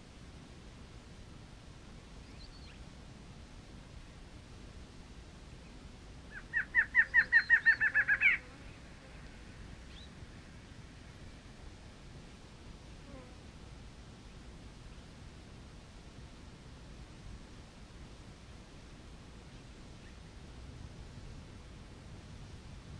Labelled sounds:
Barred Antshrike (Thamnophilus doliatus)
- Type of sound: song